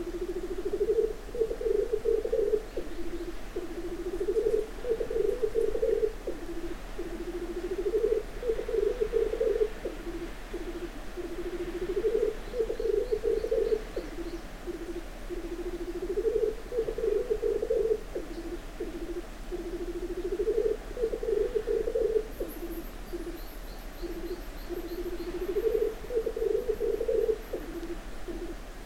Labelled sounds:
Black Grouse (Lyrurus tetrix)